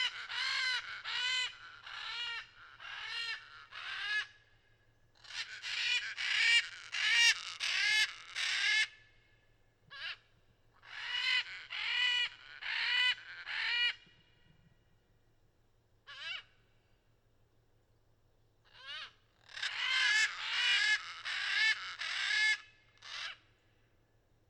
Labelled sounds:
Military Macaw (Ara militaris)
- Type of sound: call